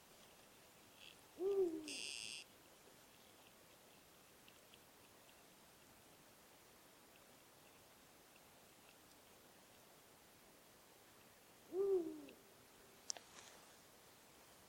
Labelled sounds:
Eurasian Eagle-Owl (Bubo bubo)
- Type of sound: song
- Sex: male
- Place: Stolowe Mts. National Park (near Kudowa-Zdrój), Kłodzko County, Lower Silesian Voivodeship, Poland
- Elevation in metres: 750
- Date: 2015-03-04 22:00